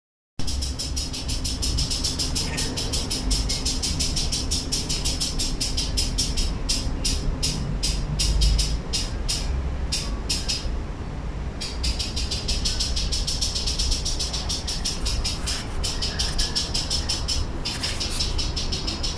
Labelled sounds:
Broad-billed Hummingbird (Cynanthus latirostris)
- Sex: male
- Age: adult
- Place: Toluca de Lerdo, Toluca, Estado de México, Mexico
- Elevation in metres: 2700
- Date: 2021-01-01 08:00